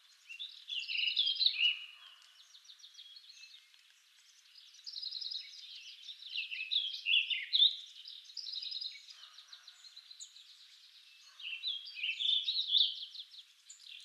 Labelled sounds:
Warbling Vireo (Vireo gilvus)
- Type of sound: song